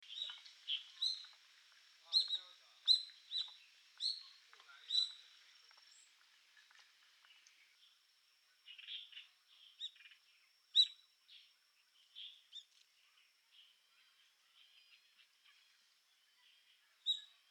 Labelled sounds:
Brown-eared Bulbul (Hypsipetes amaurotis)
- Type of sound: call
- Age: adult
- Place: Shanghai, Shanghai Shi, Pao Tai Wan Wetland Park, China
- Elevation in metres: 10
- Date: 2023-10-22 10:37